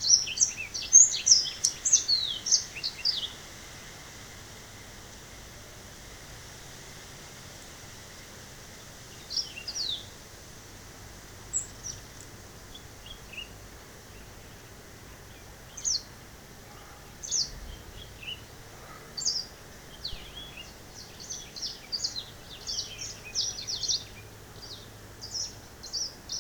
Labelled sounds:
White-rumped Seedeater (Crithagra leucopygia)